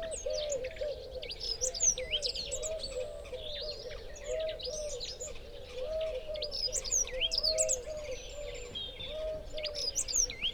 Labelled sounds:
Dunnock (Prunella modularis)